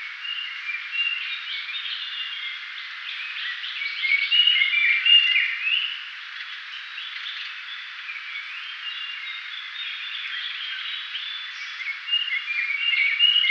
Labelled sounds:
Dapple-throat (Arcanator orostruthus)
- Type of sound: song